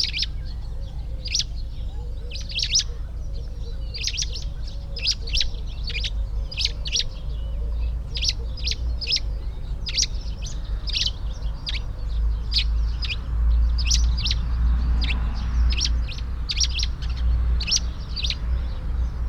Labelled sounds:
Eurasian Tree Sparrow (Passer montanus)